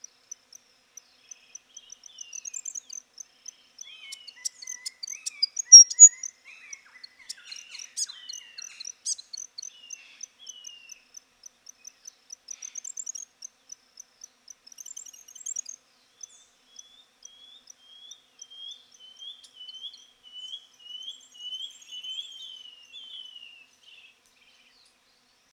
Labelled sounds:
Grey Fantail (Rhipidura albiscapa)